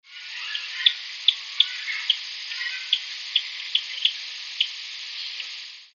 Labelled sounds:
Rufous-sided Crake (Laterallus melanophaius)
- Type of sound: call
- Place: Acambuco, Tartagal, Salta, Argentina
- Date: 2005-09-30